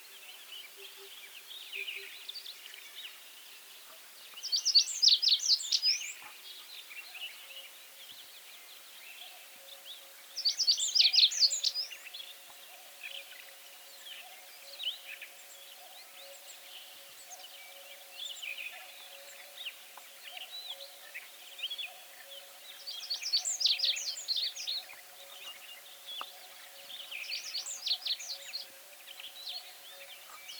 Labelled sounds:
Olive-backed Pipit (Anthus hodgsoni)
- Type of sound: song